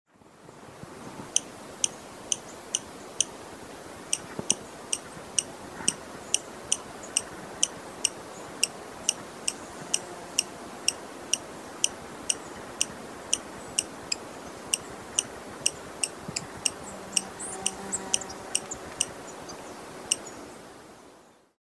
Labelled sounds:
Purple-throated Sunangel (Heliangelus viola)
- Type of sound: call
- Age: adult
- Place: Cerro Tomagato, Zaruma, El Oro, Ecuador
- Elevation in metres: 2500
- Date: 2019-08-10 10:30